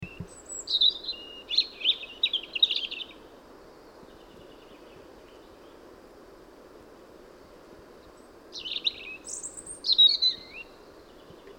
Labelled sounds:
European Robin (Erithacus rubecula)
- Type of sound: song
- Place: Atnsjomyrene, Rondane National Park, County of Hedmark, Norway
- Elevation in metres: 800
- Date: 2012-07-11